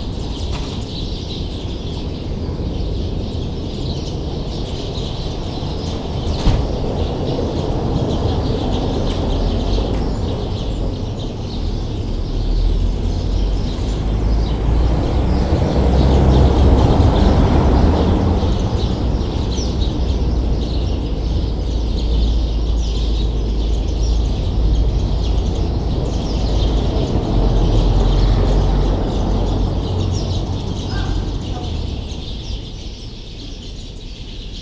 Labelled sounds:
House Sparrow (Passer domesticus)
- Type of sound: song